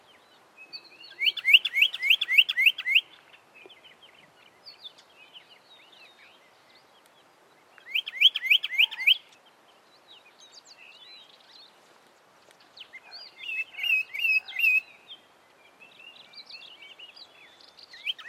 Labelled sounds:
Grey Tit (Melaniparus afer)
- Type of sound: song
- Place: Aberdeen Plain, Western District, Eastern Cape, South Africa
- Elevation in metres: 480
- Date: 2018-11-04 11:00
- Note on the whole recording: Bird seen calling from a bush that it was foraging in